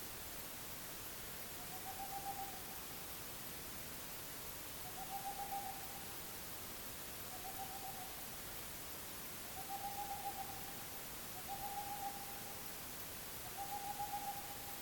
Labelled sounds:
Boreal Owl (Aegolius funereus)
- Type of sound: song